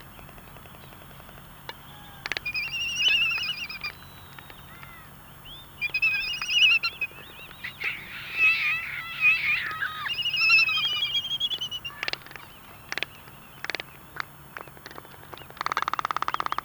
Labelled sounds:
Laysan Albatross (Phoebastria immutabilis)
- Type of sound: call
- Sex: female, male
- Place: Sand Island, Midway Atoll, United States
- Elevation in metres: 0
- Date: 1997-12-26
- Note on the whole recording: Laysan albatross soundscape ... unfiltered ... parabolic